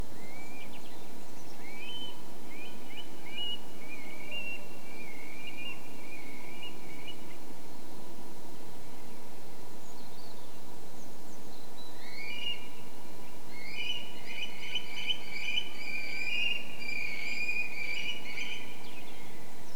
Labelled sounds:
Eurasian Stone-curlew (Burhinus oedicnemus)
- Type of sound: nocturnal flight call
- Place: Beaumont-lès-Valence, Drôme, Auvergne-Rhône-Alpes, France
- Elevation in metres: 150
- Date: 2020-04-19 04:46